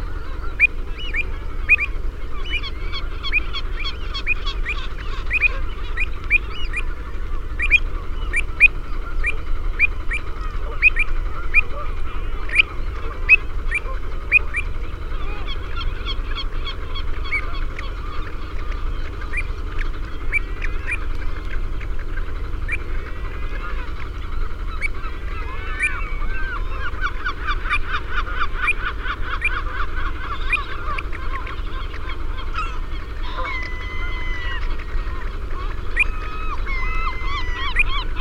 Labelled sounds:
Pied Avocet (Recurvirostra avosetta)